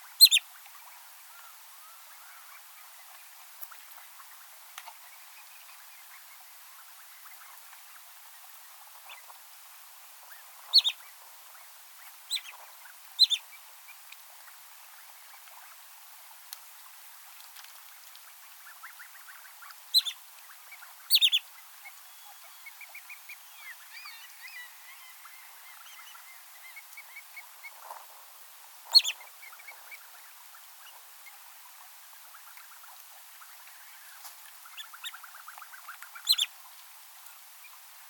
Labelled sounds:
Wood Sandpiper (Tringa glareola)
- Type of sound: call